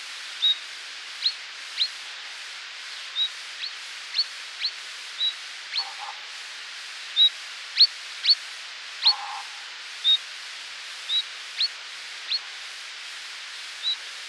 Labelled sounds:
Crimson-fronted Cardinal (Paroaria baeri)
- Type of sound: dawn song